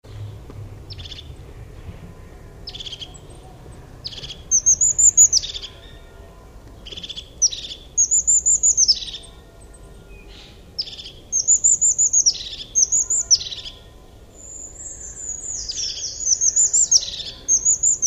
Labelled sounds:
European Crested Tit (Lophophanes cristatus)
- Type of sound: song
- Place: Cevo, Provincia di Brescia, Lombardia, Italy
- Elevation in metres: 1100
- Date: 2016-03-14 12:00